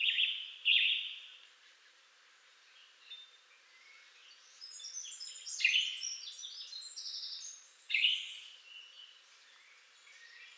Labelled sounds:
Flame-colored Tanager (Piranga bidentata)
- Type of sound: song